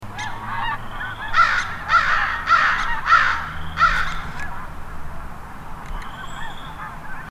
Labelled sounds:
American Crow (Corvus brachyrhynchos)
- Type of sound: Recorded on a Marantz PMD661 recorder using a Sennheiser ME66 microphone. playback-used:no